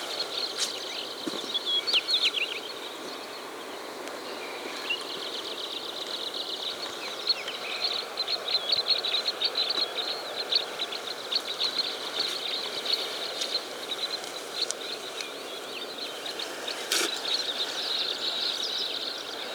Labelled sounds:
Red Crossbill (Loxia curvirostra)
- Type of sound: call, flight call
- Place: Slyudyansky District, Irkutskaya oblast, Russian Federation
- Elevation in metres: 500
- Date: 2019-06-27 05:00